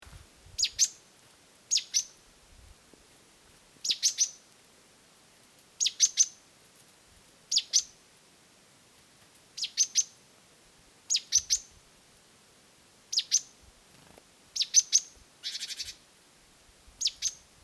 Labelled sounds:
Great Tit (Parus major)
- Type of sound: song
- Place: Torgu Parish, Saaremaa, Estonia
- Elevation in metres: 10
- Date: 2015-02-28 17:30
- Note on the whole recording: Marsh Tit-type of mimicking